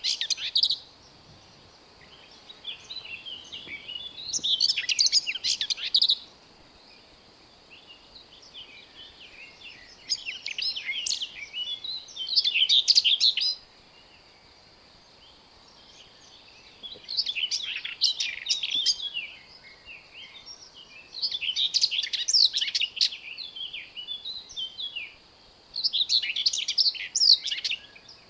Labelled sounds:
Common Whitethroat (Curruca communis)